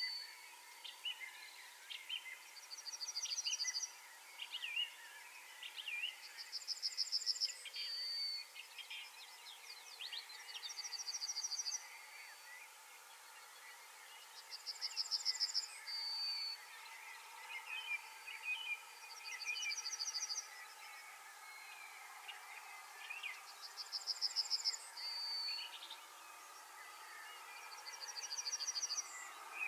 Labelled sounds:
Yellowhammer (Emberiza citrinella)
- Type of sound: song